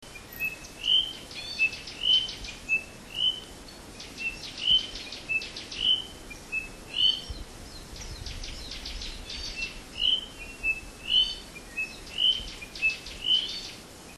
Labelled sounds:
Rüppell's Robin-Chat (Cossypha semirufa)
- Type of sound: song
- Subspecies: intercedens
- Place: Sultan Hamud, Kenya
- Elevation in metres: 1330
- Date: 2011-01-24 10:00